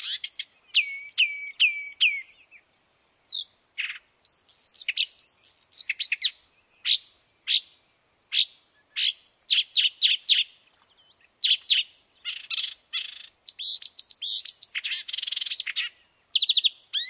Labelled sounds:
Marsh Warbler (Acrocephalus palustris)